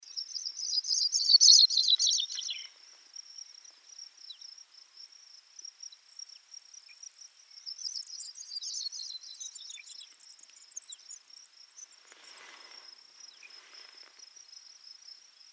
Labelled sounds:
Sprague's Pipit (Anthus spragueii)
- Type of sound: flight song
- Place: Grasslands National Park of Canada (near Val Marie), Division No. 4, Saskatchewan, Canada
- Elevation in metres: 800
- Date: 2014-06-07 09:12
- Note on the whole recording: fourth recording of this (these) birds, much later than the other recordings, but back in the same area